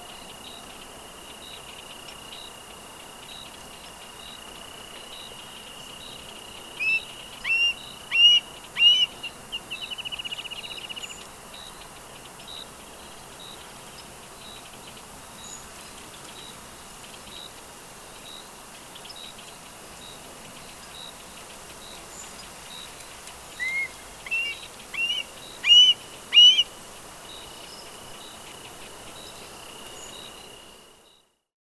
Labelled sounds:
Red-tailed Hawk (Buteo jamaicensis)
- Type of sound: call